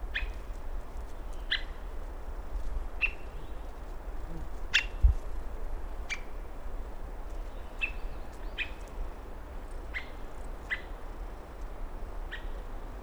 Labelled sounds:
Eurasian Three-toed Woodpecker (Picoides tridactylus)
- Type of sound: alarm call